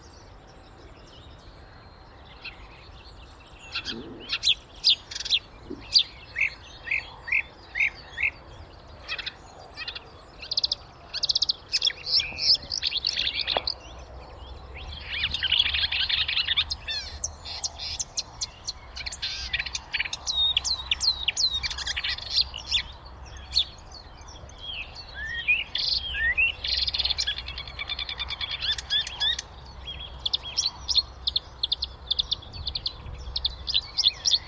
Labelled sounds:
Marsh Warbler (Acrocephalus palustris)
- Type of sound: song